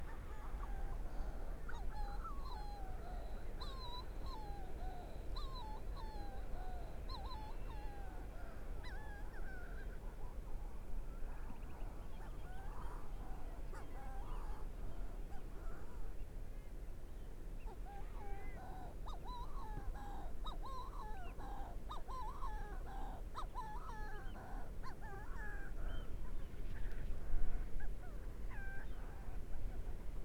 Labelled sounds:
Manx Shearwater (Puffinus puffinus)
- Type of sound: call, song, wing beats
- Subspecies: puffinus
- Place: Skokholm Island, Pembrokeshire, Wales, United Kingdom
- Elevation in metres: 30
- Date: 2016-05-21 23:55